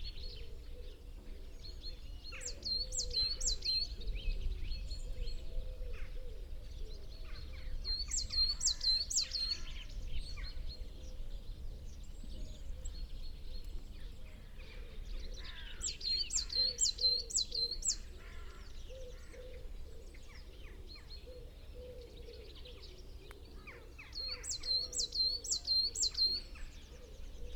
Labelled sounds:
Coal Tit (Periparus ater)
- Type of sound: call